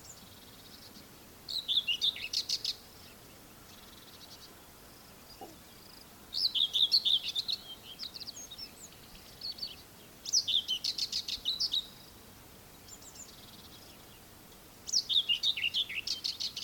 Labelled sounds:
Common Whitethroat (Curruca communis)
- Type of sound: song